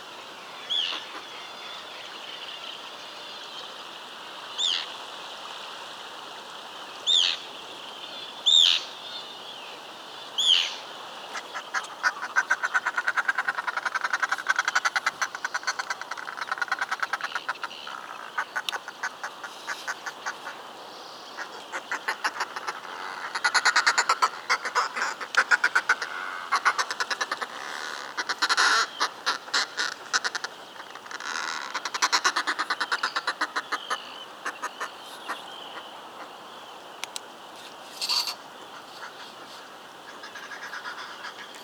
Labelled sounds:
Northern Fulmar (Fulmarus glacialis)
- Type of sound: call